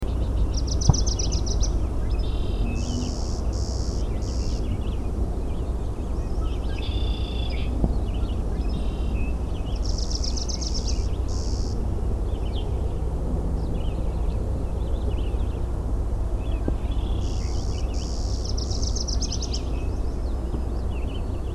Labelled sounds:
Wilson's Warbler (Cardellina pusilla)
- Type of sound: song
- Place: Wood Buffalo (near Fort McMurray), Division No. 16, Alberta, Canada
- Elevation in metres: 260
- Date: 2013-06-04 05:00